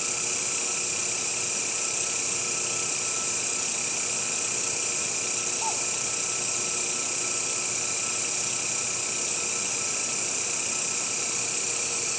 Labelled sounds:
Collared Scops Owl (Otus lettia)
- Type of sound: song